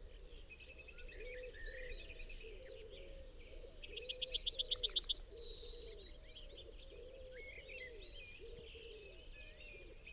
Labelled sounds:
Yellowhammer (Emberiza citrinella)
- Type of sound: song